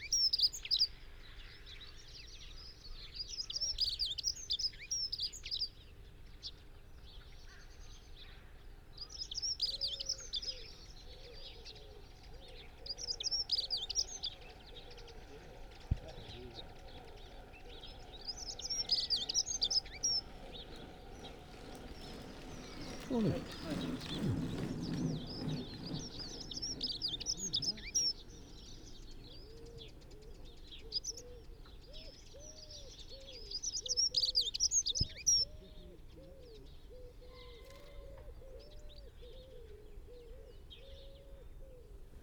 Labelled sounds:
Dunnock (Prunella modularis)
- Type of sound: song